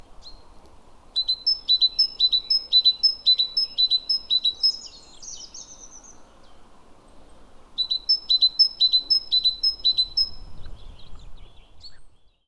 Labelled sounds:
Great Tit (Parus major)
- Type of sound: song
- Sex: male
- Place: Vouillé, Vienne, Nouvelle-Aquitaine, France
- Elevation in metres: 150
- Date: 2020-02-18 09:30